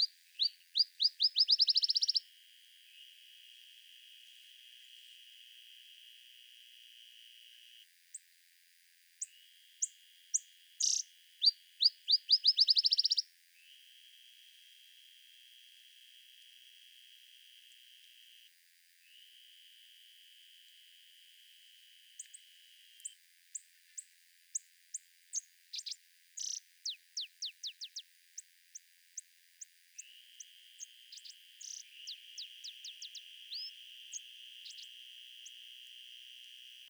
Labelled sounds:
Botteri's Sparrow (Peucaea botterii)